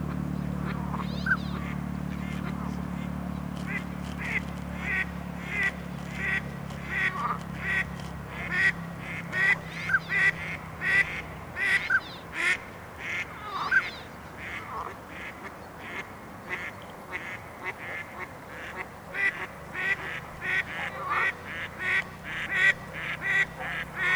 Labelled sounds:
Northern Pintail (Anas acuta)
- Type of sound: call
- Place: Vác, Vác District, Pest County, Hungary
- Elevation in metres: 120
- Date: 2011-04-09 18:15